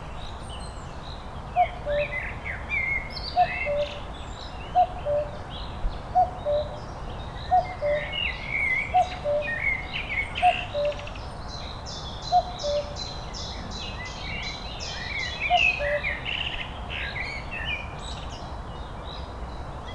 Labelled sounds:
Common Cuckoo (Cuculus canorus)
- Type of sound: song